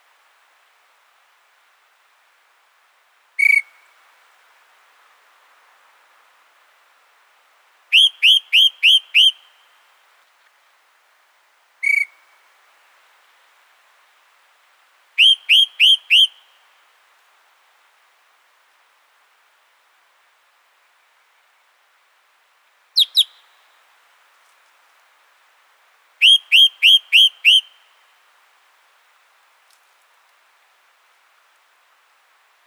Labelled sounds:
Yellow-breasted Chat (Icteria virens)
- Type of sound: song